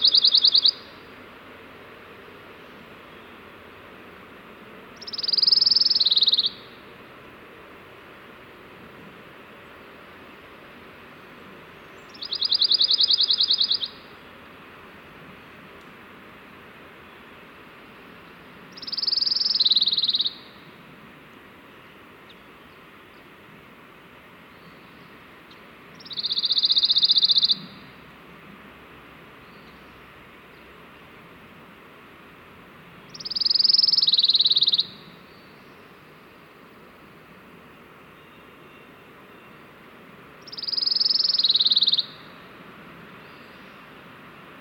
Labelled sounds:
Pine Warbler (Setophaga pinus)
- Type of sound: song